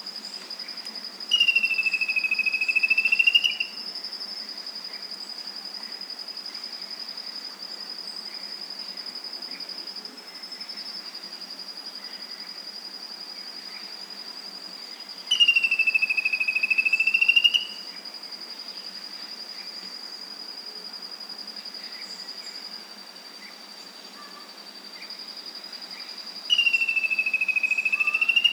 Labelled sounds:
Rufous-capped Antthrush (Formicarius colma)
- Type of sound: song